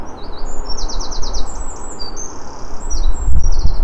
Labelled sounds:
Eurasian Wren (Troglodytes troglodytes)
- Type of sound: song
- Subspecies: troglodytes
- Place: Great Britain (near Cardiff), Cardiff, Wales, United Kingdom
- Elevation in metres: 10
- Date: 2017-06-29 10:00